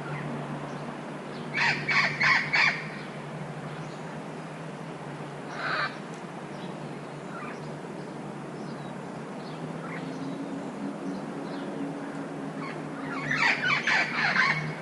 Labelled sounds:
Red-crowned Amazon (Amazona viridigenalis)
- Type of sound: call